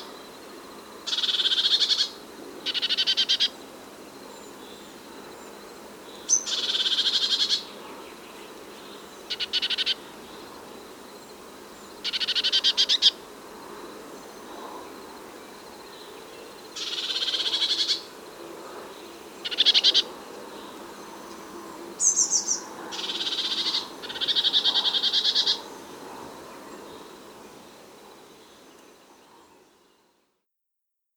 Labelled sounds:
Eurasian Blue Tit (Cyanistes caeruleus)
- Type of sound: call